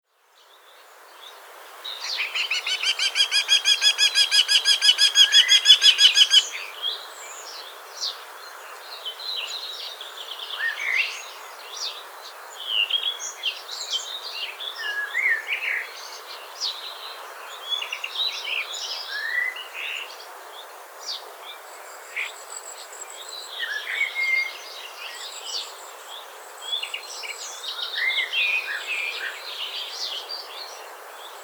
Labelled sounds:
Eurasian Wryneck (Jynx torquilla)
- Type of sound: song
- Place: Walheim, Baden-Württemberg, Germany
- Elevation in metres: 260
- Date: 2014-05-19
- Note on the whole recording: Sunrise